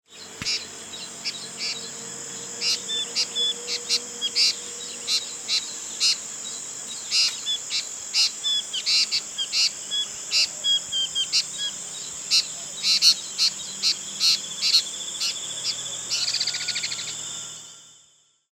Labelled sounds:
Chinese Babax (Pterorhinus lanceolatus)
- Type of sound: call
- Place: Near Nabang, China
- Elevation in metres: 1550
- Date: 2008-05-26 16:50
- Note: Habitat: scrubby secondary growth and light woodland. Location is approximate; my notes indicate about 20km from Nabang. Light filtering applied to mitigate road noise